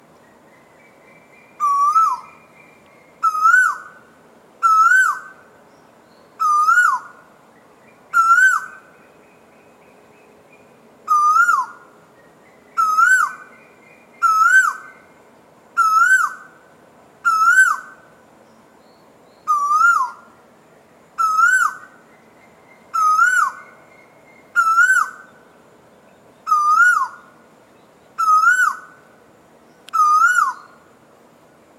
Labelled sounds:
Asian Koel (Eudynamys scolopaceus)
- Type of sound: song
- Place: Satay by the Bay, Singapore
- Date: 2019-04-02 06:07